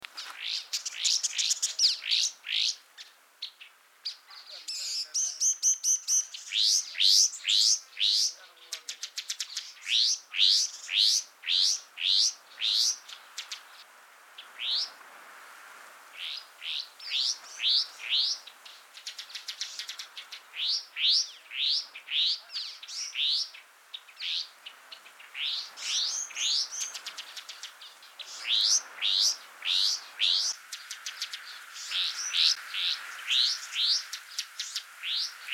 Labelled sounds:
Lynes's Cisticola (Cisticola distinctus)
- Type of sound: song
- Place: Arumeru, Arusha Region, Tanzania
- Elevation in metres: 1800
- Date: 2017-10-27 09:43